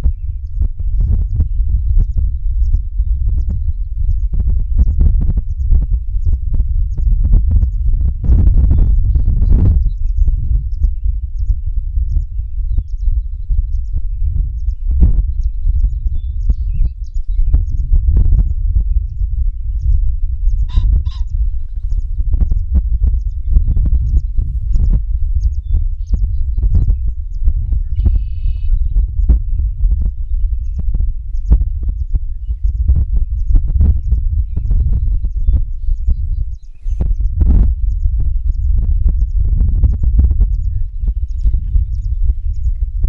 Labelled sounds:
Red-winged Blackbird (Agelaius phoeniceus)
- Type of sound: call